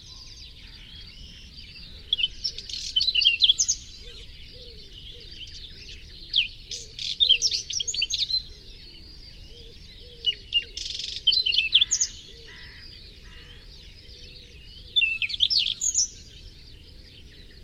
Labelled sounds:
Whinchat (Saxicola rubetra)
- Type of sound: song